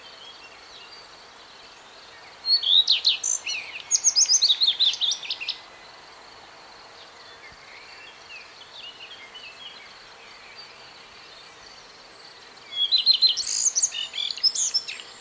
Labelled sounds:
Common Redstart (Phoenicurus phoenicurus)
- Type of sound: song
- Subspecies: phoenicurus
- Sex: male
- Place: Riehen, Basel-Stadt, Basel-Stadt, Switzerland
- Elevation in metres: 320
- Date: 2022-05-18 07:50